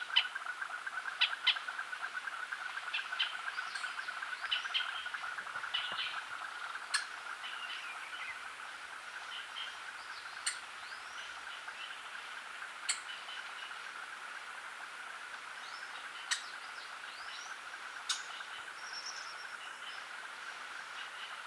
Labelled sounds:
Pinto's Spinetail (Synallaxis infuscata)